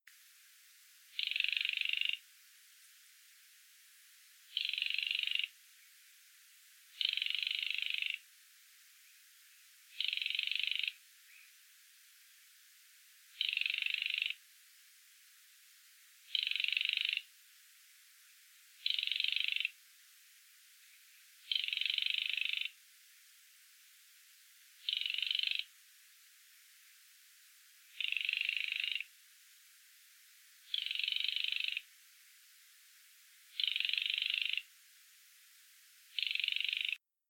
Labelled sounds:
Baillon's Crake (Zapornia pusilla)
- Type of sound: song
- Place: De Ronde Venen (near Waverveen), De Ronde Venen, Utrecht, Netherlands
- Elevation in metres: -10
- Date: 2013-05-30 23:45